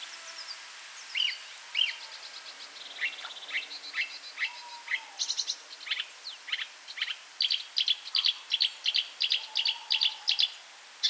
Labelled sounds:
Marsh Warbler (Acrocephalus palustris)
- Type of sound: song